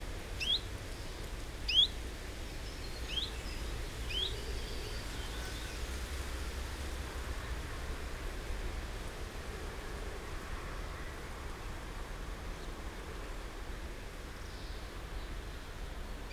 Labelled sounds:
Common Chiffchaff (Phylloscopus collybita)
- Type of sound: call
- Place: Ryedale District (near Helperthorpe), North Yorkshire, England, United Kingdom
- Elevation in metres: 80
- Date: 2016-06-03 07:38